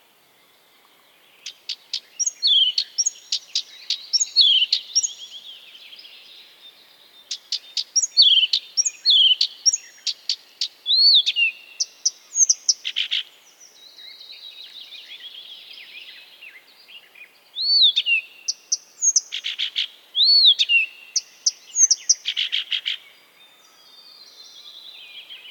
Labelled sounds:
Blyth's Reed Warbler (Acrocephalus dumetorum)
- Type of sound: song